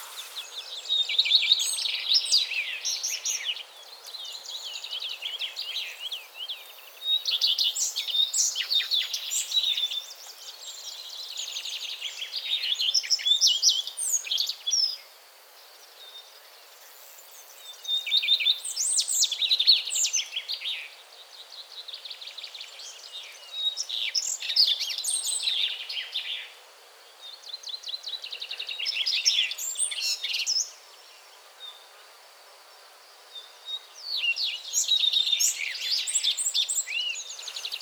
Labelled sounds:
Common Redstart (Phoenicurus phoenicurus)
- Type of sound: song
- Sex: male
- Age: adult
- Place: União das freguesias de Benavila e Valongo (near Benavila), Avis, Portalegre, Portugal
- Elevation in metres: 160
- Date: 2023-04-23 10:00
- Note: Edit: Low pass filter